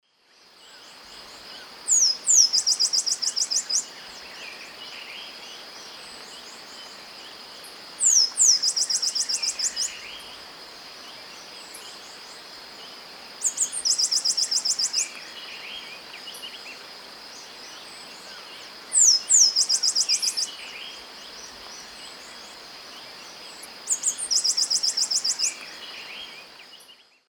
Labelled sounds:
Black-capped Sparrow (Arremon abeillei)
- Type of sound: song
- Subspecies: nigriceps
- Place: Zamora-Chinchipe: Río Mayo, Ecuador
- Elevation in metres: 700